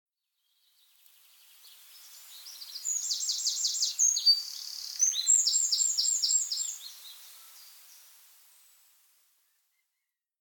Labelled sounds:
Eurasian Wren (Troglodytes troglodytes)
- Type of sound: song
- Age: adult
- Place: Arrondissement de Bernay (near Pont-Audemer), Eure, Normandie, France
- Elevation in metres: 80
- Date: 2023-03-31 09:01